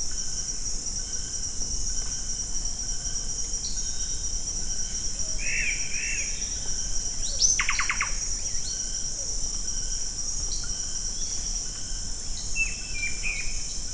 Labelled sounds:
Lawrence's Thrush (Turdus lawrencii)
- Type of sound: song